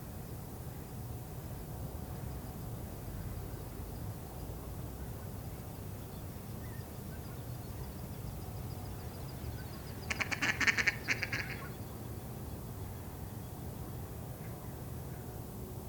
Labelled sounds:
Mallard (Anas platyrhynchos)
- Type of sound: flight call, incl wingbeats
- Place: Arnhem, Arnhem, Gelderland, Netherlands
- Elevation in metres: 10
- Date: 2015-10-27 02:10